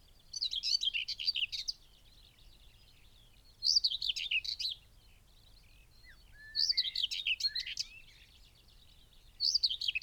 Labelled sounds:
Common Whitethroat (Curruca communis)
- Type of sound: song